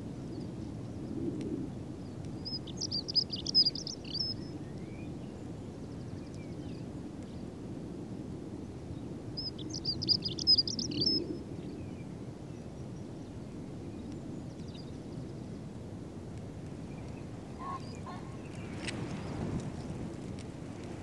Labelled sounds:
Dunnock (Prunella modularis)